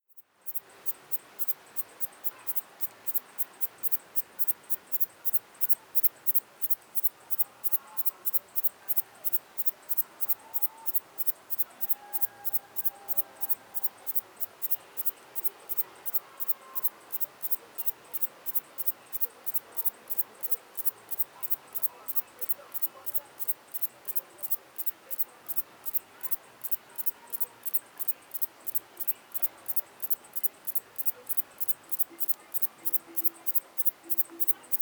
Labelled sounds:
Platycleis intermedia
- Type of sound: calling song
- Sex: male
- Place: Marseille, Bouches-du-Rhône, Provence-Alpes-Côte d'Azur, France
- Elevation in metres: 30
- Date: 2015-07-13 20:30